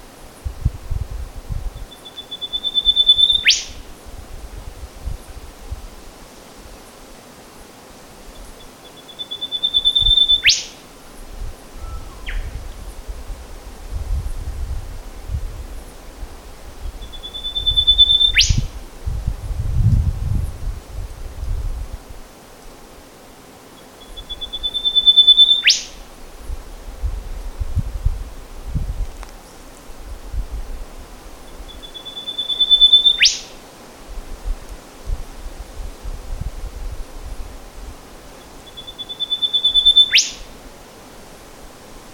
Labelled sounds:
Western Whistler (Pachycephala fuliginosa)
- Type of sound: song